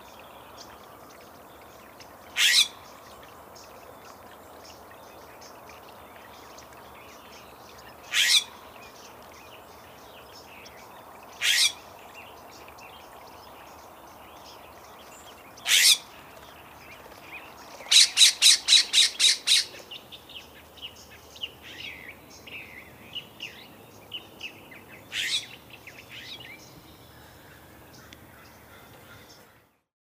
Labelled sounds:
California Scrub Jay (Aphelocoma californica)